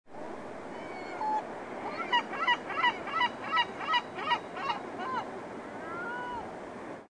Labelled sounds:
Yellow-legged Gull (Larus michahellis)
- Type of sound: song
- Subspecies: atlantis
- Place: Montaña Clara, Lanzarote, Las Palmas, Canary Islands, Spain
- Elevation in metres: 200
- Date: 2020-01-02 04:00